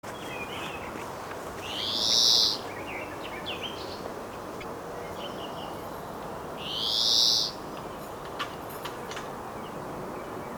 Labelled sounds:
European Greenfinch (Chloris chloris)
- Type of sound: call, song
- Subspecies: chloris
- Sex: male
- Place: Cheboksary, gorod Cheboksary, Chuvashia, Russian Federation
- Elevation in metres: 150
- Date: 2015-05-31 08:00